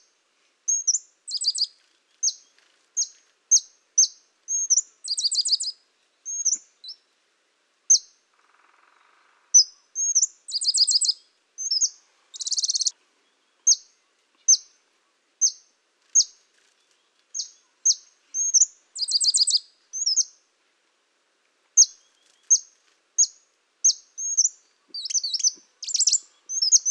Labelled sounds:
Yellow-bellied Fantail (Chelidorhynx hypoxanthus)
- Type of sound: song and call